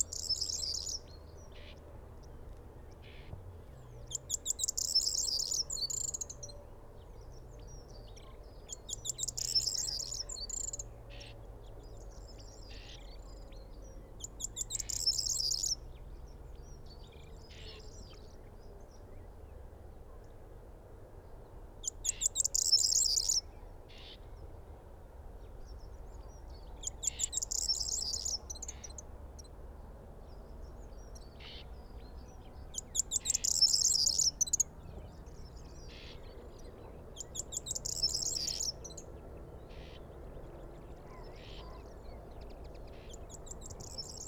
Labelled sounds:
Corn Bunting (Emberiza calandra)